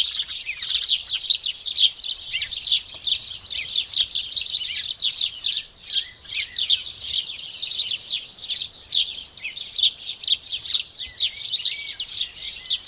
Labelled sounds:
House Sparrow (Passer domesticus)